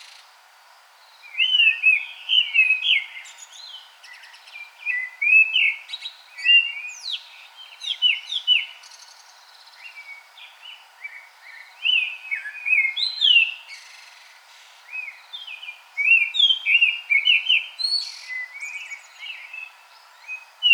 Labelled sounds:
Grey-winged Blackbird (Turdus boulboul)
- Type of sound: dawn song